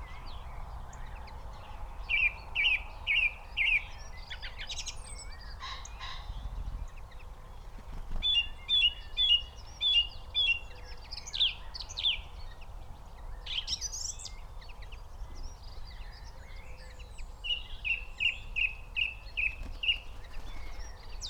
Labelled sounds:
Song Thrush (Turdus philomelos)
- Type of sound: song